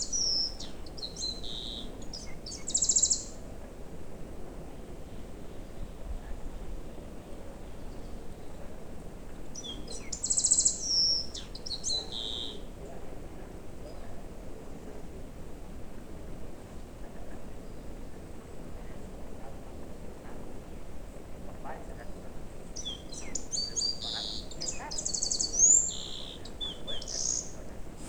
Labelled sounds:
Grass Wren (Cistothorus platensis)
- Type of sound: song